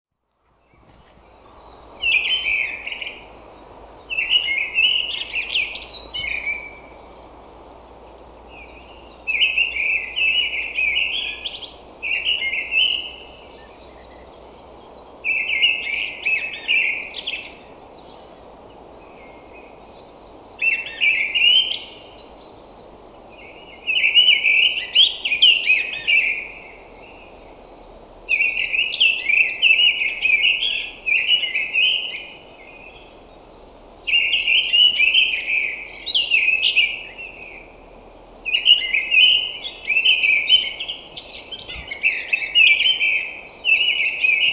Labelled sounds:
Mistle Thrush (Turdus viscivorus)
- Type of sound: song
- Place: Bocchigliero, Province of Cosenza, Calabria, Italy
- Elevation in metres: 1200
- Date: 2022-04-03 16:17